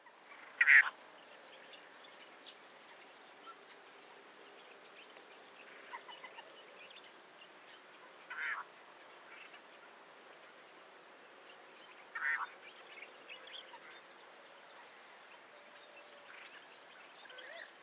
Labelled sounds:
Greater Swamp Warbler (Acrocephalus rufescens)
- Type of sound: call, song
- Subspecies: senegalensis
- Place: STEP de Saint-Louis, Senegal
- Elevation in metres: 0
- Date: 2019-04-22 08:00